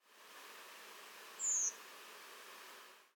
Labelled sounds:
Redwing (Turdus iliacus)
- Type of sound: nocturnal flight call
- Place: Bardanac (near Pessac), Gironde, Nouvelle-Aquitaine, France
- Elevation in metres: 30
- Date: 2021-12-14 03:00